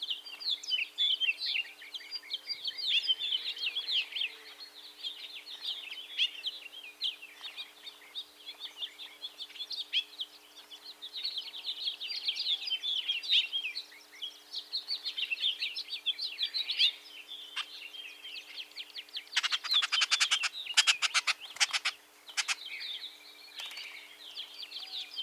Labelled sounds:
Bullock's Oriole (Icterus bullockii)